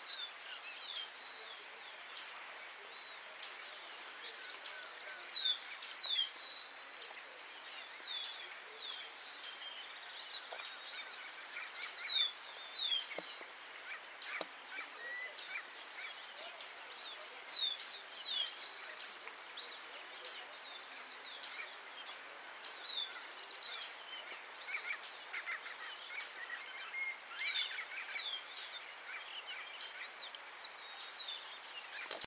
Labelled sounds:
Orange-browed Hemispingus (Kleinothraupis calophrys)
- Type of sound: song